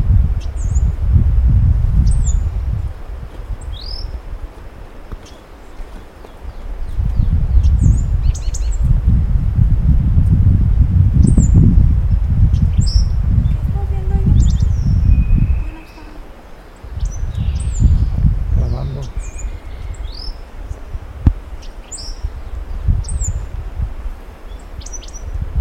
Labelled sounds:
Five-striped Sparrow (Amphispizopsis quinquestriata)
- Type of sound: song